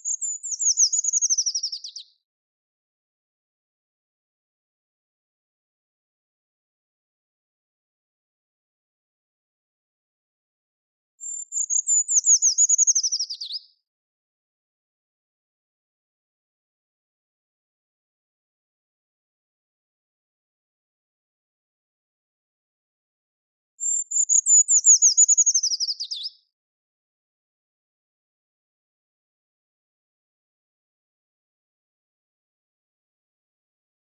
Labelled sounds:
Eurasian Treecreeper (Certhia familiaris)
- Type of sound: song